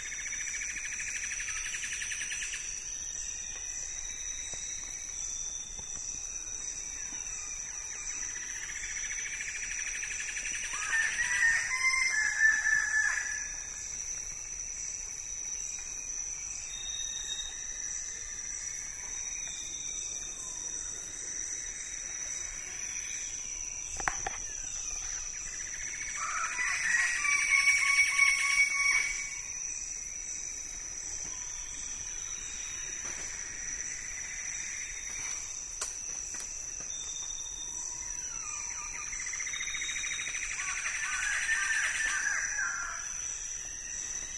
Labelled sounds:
Standardwing (Semioptera wallacii)
- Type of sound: song